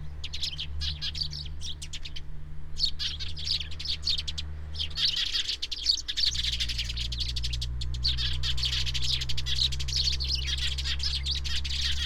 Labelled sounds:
Eurasian Tree Sparrow (Passer montanus)
- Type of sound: call